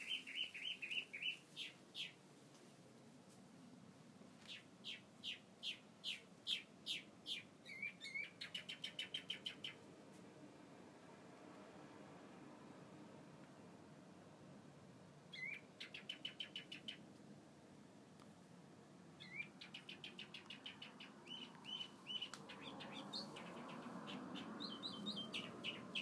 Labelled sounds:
Chalk-browed Mockingbird (Mimus saturninus)
- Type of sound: song
- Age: adult
- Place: Montevideo, Departamento de Montevideo, Uruguay
- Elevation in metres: 50
- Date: 2016-12-27 14:30
- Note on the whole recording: No edited. Known here as "Calandria"